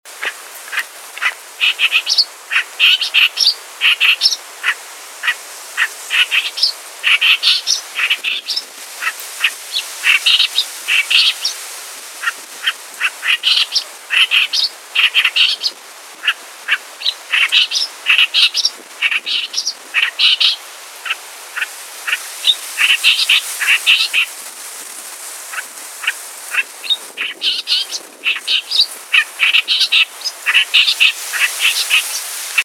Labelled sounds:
Clamorous Reed Warbler (Acrocephalus stentoreus)
- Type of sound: song
- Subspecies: brunnescens
- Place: Al Jubail, Eastern Province, Saudi Arabia
- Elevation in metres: 10
- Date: 2014-01-14 14:00
- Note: In windy conditions, so noisy reedbed. Filtered